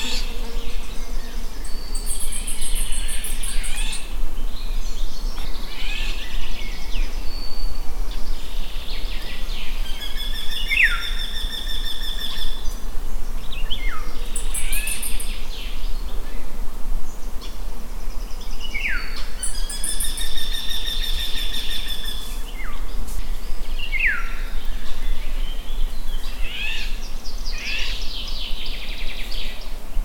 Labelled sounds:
Eurasian Golden Oriole (Oriolus oriolus)